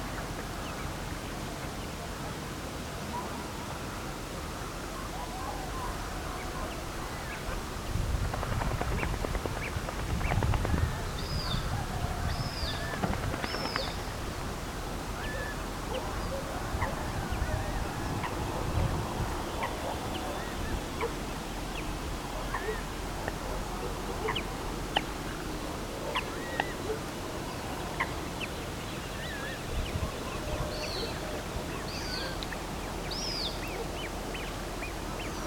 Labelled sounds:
Western Marsh Harrier (Circus aeruginosus)
- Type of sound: begging call